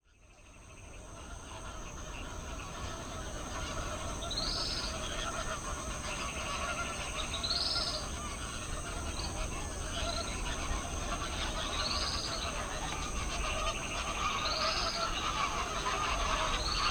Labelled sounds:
American Flamingo (Phoenicopterus ruber)
- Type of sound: flight call
- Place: Sisal, Hunucmá, Yucatán, Mexico
- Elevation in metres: 0
- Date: 2017-04-27 06:30
- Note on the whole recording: Recorder Stereo Decca tree omnidirectional and zoom h4n